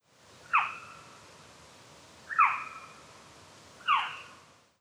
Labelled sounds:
Boreal Owl (Aegolius funereus)
- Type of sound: call
- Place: Sönnerstgrundet, Umeå, Västerbottens län, Sweden
- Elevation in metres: 0
- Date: 2022-09-06 02:00